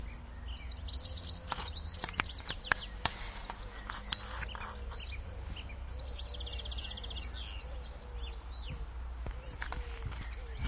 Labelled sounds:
European Goldfinch (Carduelis carduelis)
- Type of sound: song
- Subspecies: carduelis
- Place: Gmina Kęty (near Kęty), Powiat oświęcimski, Małopolskie, Poland
- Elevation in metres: 280
- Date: 2021-05-28 19:40